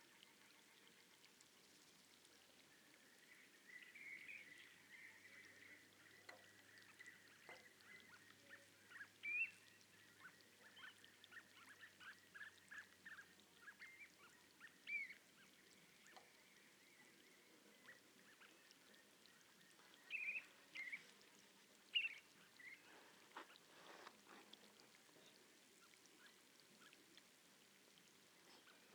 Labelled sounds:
Common Ringed Plover (Charadrius hiaticula)